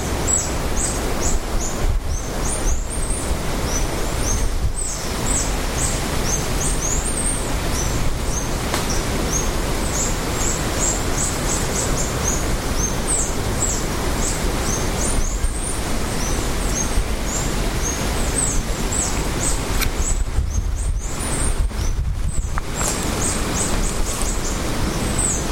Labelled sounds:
Reddish Hermit (Phaethornis ruber)
- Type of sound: song